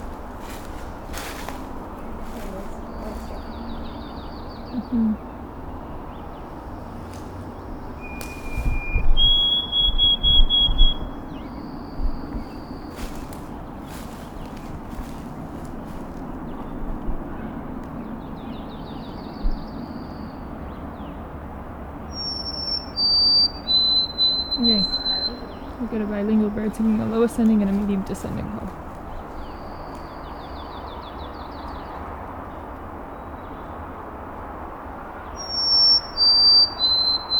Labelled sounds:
White-throated Sparrow (Zonotrichia albicollis)
- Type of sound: song